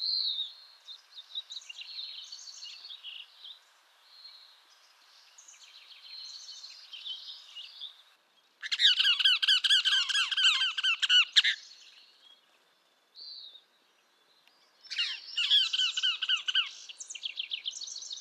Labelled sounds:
Cassin's Kingbird (Tyrannus vociferans)
- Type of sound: call